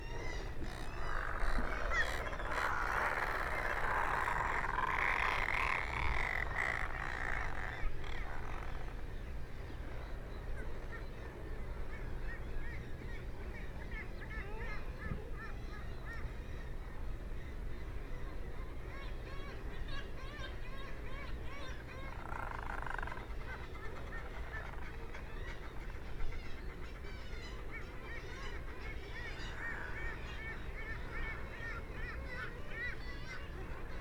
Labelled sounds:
Razorbill (Alca torda)
- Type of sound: call, flight call
- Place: Bempton, East Riding of Yorkshire, England, United Kingdom
- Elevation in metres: 50
- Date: 2016-04-10 08:16